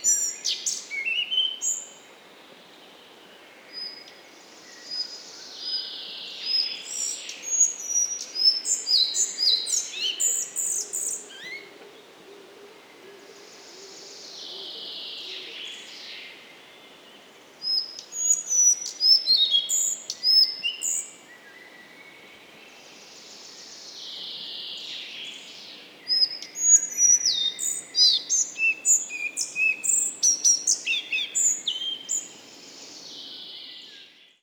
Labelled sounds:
Collared Flycatcher (Ficedula albicollis)
- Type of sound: song